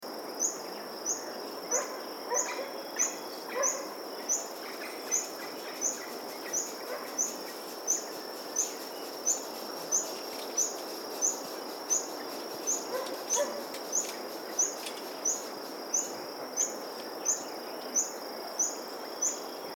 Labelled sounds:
Bronzy Inca (Coeligena coeligena)
- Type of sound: song
- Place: Above San Antonio, Satipo, Junín, Peru
- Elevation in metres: 1600
- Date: 2013-10-03 17:10
- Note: ID by Dan Lane